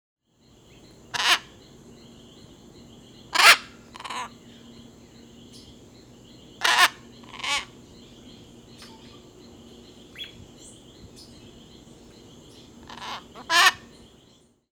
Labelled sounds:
Blue-and-yellow Macaw (Ara ararauna)
- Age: juvenile
- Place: Tabatinga, Amazonas, Brazil
- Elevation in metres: 80
- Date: 2016-10-12 09:30